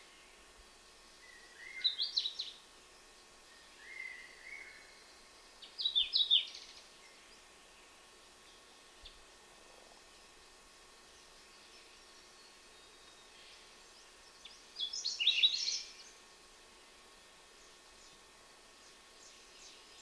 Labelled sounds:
Golden Pheasant (Chrysolophus pictus)
- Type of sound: call